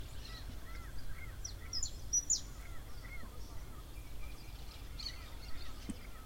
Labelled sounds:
Turquoise-fronted Amazon (Amazona aestiva)
- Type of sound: flight call
- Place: Botucatu, São Paulo, Brazil
- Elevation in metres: 850
- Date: 2018-06-10 07:30